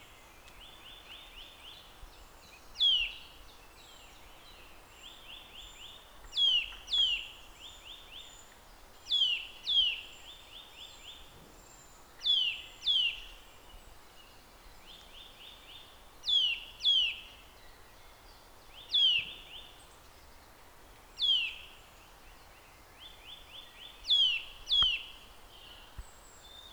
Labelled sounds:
Eurasian Nuthatch (Sitta europaea)
- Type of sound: song